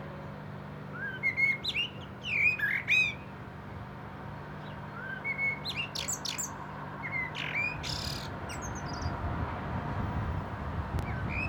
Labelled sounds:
Common Blackbird (Turdus merula)